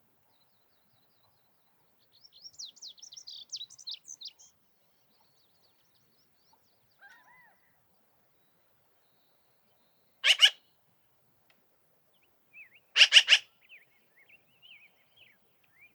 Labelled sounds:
Black-billed Magpie (Pica hudsonia)